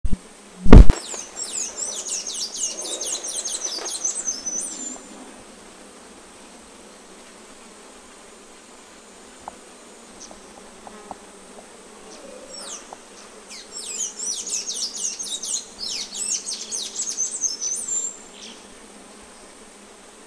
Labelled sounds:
Blue-grey Tanager (Thraupis episcopus)
- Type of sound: song
- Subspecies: mediana
- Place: Cujubim, Rondônia, Brazil
- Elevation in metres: 110
- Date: 2014-11-11 08:30